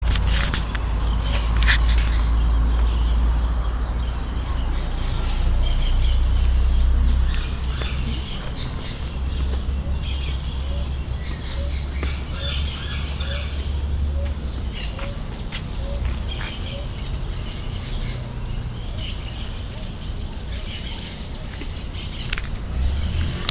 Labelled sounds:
Bananaquit (Coereba flaveola)
- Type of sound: song
- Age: adult
- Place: Iporá, State of Goiás, Brazil
- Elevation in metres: 600
- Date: 2019-12-06 08:40
- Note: In a square with Erika C.S. Valadão (UEG/PPGAS Morrinhos) and Márcia Pâmela de Carvalho